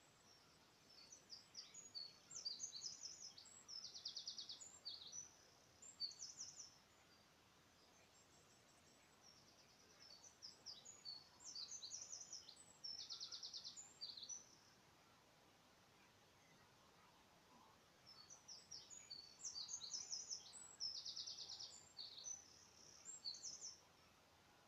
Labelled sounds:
Eurasian Wren (Troglodytes troglodytes)
- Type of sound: Song